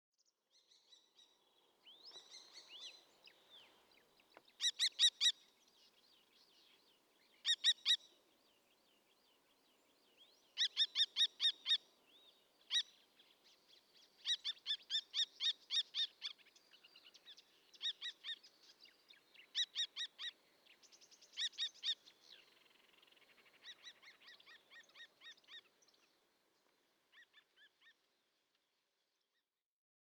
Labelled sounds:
Common Kestrel (Falco tinnunculus)
- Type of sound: alarm call
- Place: Årebolet, Tibro, Västergötland, Sweden
- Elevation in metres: 120
- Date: 2016-07-08 05:47